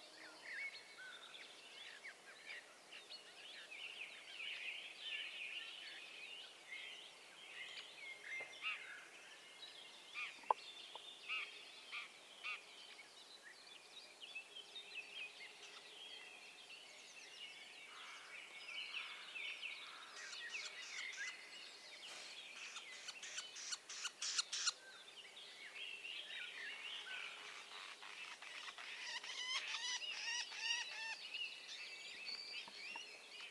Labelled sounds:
Red-backed Shrike (Lanius collurio)